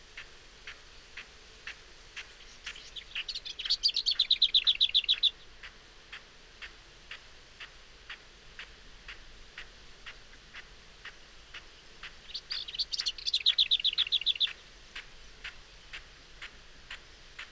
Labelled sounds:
Lesser Whitethroat (Curruca curruca)
- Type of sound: song
- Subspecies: curruca
- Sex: male
- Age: adult
- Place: Ryedale District (near West Lutton), North Yorkshire, England, United Kingdom
- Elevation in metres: 100
- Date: 2020-05-25 07:15
- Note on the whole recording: Lesser whitethroat song ... dpa 4060s in parabolic to MixPre3 ... not edited ... background noise ... field irrigation system chuffing away in the background